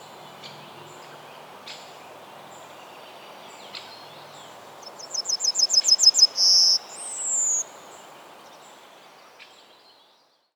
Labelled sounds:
Yellowhammer (Emberiza citrinella)
- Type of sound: call